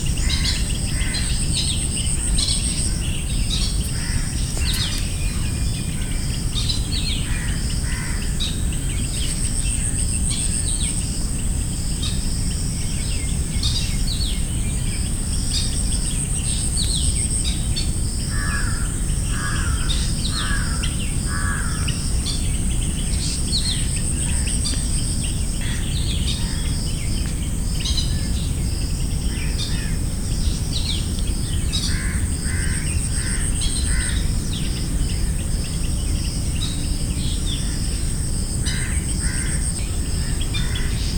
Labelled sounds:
Common Moorhen (Gallinula chloropus)
- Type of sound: call
- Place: IIT Madras, Chennai, Tamil Nadu, India
- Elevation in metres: 10
- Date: 2015-09-12 06:30